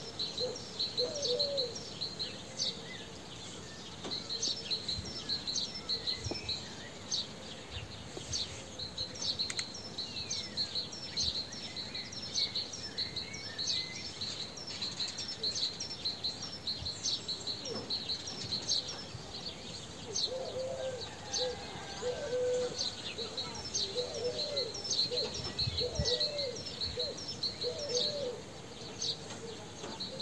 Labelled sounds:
Great Tit (Parus major)